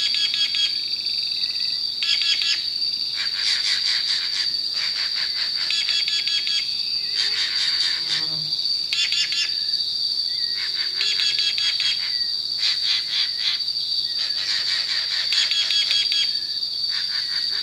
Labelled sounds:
Inca Jay (Cyanocorax yncas)
- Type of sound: call